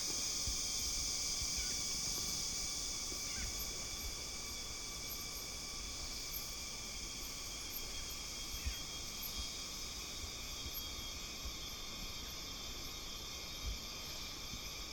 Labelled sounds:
Barred Cuckooshrike (Coracina lineata)